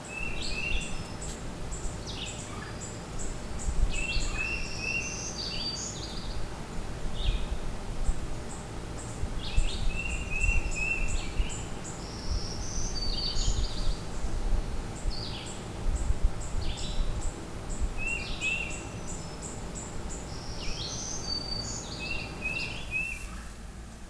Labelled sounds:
Black-throated Green Warbler (Setophaga virens)
- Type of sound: song
- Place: Rocky Top, Anderson County, Tennessee, United States
- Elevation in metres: 550
- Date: 2016-05-03 15:00
- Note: Three-note "seep" (~4KHz) that appears at ~6, 13 and 22 secs. is part of an unusual form of Black-throated Green song. See XC202027